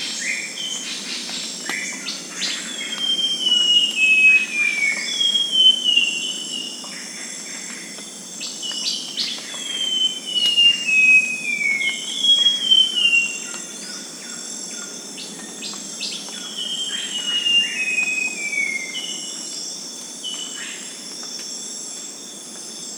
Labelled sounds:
Moustached Babbler (Malacopteron magnirostre)